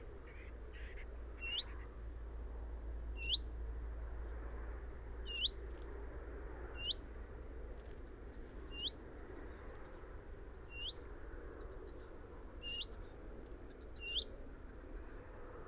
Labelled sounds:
Willow Warbler (Phylloscopus trochilus)
- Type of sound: call